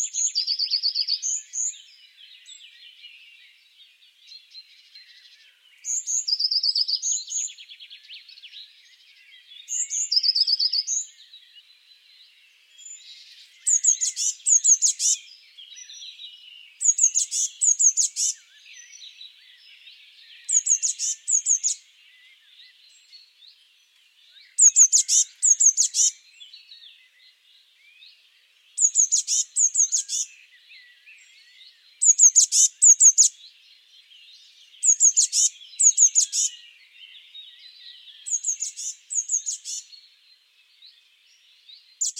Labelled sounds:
Eurasian Blue Tit (Cyanistes caeruleus)